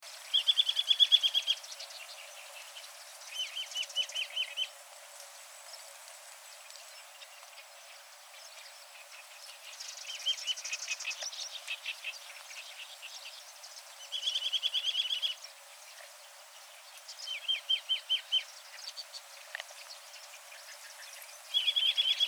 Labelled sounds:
Reed Parrotbill (Calamornis heudei)
- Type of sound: call, song
- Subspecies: polivanovi
- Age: juvenile
- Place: Dongtan Nature Reserve, Chongming Island, Jiangsu Province, China
- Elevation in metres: 0
- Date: 2012-06-10 11:00